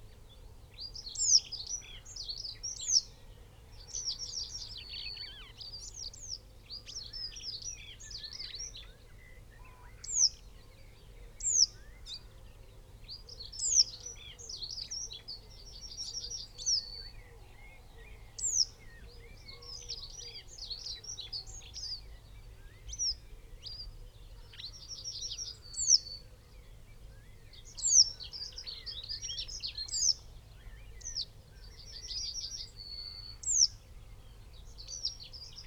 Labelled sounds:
Western Yellow Wagtail (Motacilla flava)